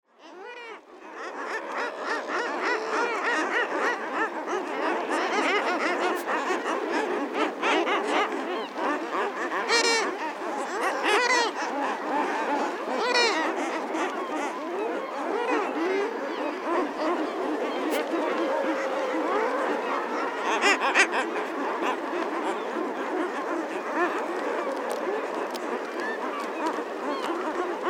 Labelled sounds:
Common Murre (Uria aalge)
- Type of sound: call
- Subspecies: aalge
- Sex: female, male
- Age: adult
- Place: Hornøya, Vardø, Varanger, Finnmark, Norway
- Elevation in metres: 30
- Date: 2016-04-02 17:13
- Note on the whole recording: Season start. The birds have arrived to the colony, many are swimming and displaying in large rafting flocks below the colony cliff. The recorded birds are sitting displaying in very dense groups on the cliff, with some mating here and there. The ah-ah-ah- sound is dominating